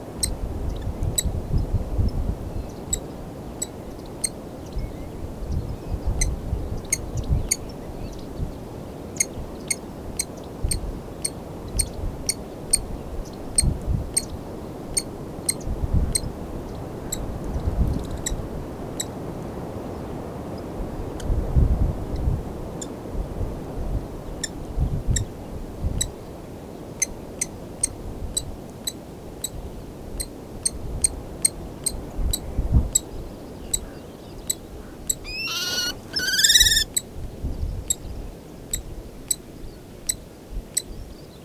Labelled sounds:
Common Kestrel (Falco tinnunculus)